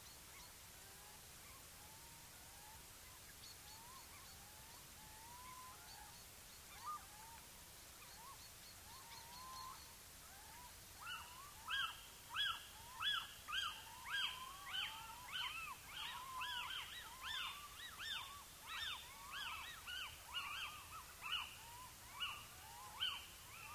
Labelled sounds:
Little Owl (Athene noctua)